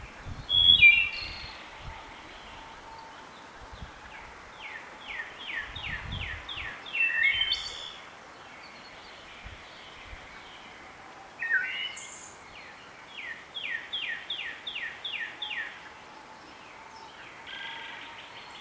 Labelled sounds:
Wood Thrush (Hylocichla mustelina)
- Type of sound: song